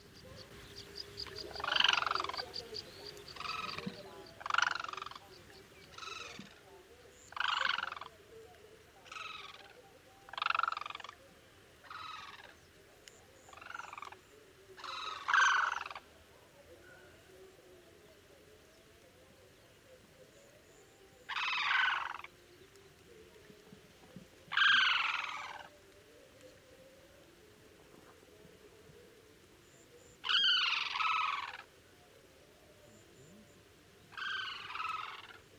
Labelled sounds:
Sarus Crane (Antigone antigone)
- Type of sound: call
- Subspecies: sharpii
- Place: Prolay, Kouk Thlok Kraom, Cambodia
- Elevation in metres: 20
- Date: 2015-03-04 09:00